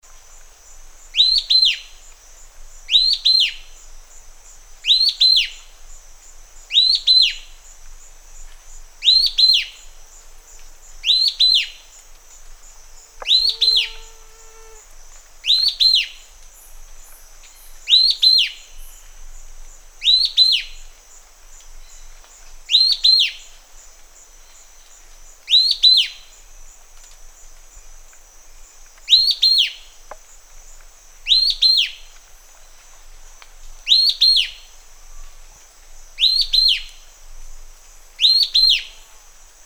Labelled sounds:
Dot-backed Antbird (Hylophylax punctulatus)
- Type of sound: song
- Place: Porto Velho, Rondônia, Brazil
- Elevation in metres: 120
- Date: 2015-11-07 10:00